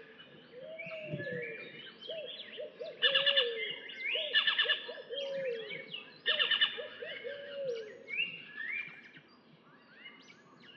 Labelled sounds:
Red-billed Pigeon (Patagioenas flavirostris)
- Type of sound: song